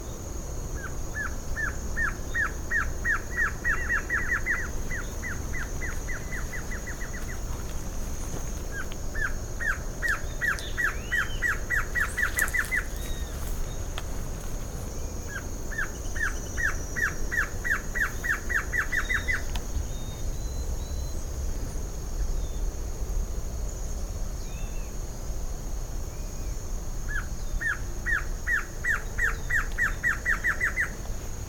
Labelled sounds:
Glossy Antshrike (Sakesphorus luctuosus)
- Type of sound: duet, song
- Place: Foz do rio Sucupira, Porto Franco, Maranhão, Brazil
- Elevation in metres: 140
- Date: 2023-07-07 8:00